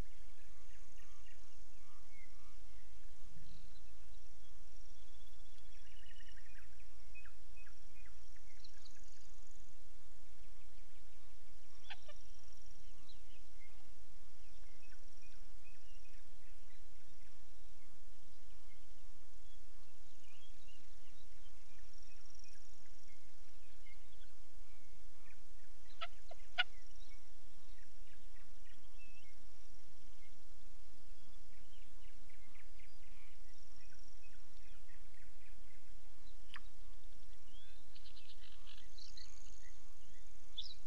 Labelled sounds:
Common Snipe (Gallinago gallinago)
- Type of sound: call